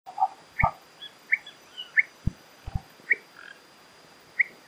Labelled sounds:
Least Nighthawk (Chordeiles pusillus)
- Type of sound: flight call
- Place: Santa Rita do Novo Destino, Goiás, Chácara Jayrson, Brazil
- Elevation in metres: 500
- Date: 2017-11-24 17:59